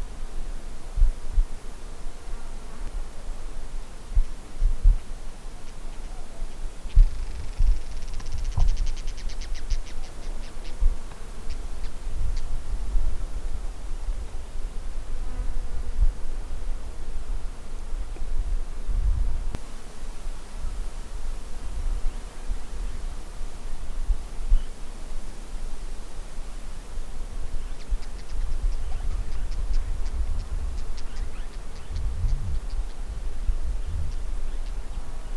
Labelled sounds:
Chestnut-collared Swift (Streptoprocne rutila)
- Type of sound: flight call